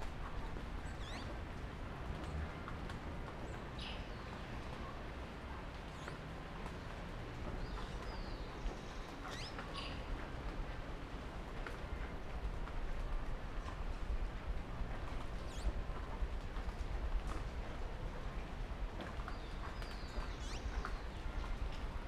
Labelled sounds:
Blue-grey Tanager (Thraupis episcopus)
- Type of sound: song